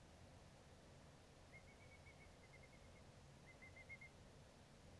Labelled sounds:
Eurasian Whimbrel (Numenius phaeopus)
- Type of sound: flight call
- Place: Minnertsga, Waadhoeke, Friesland, Netherlands
- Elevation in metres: 0
- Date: 2021-05-06 02:30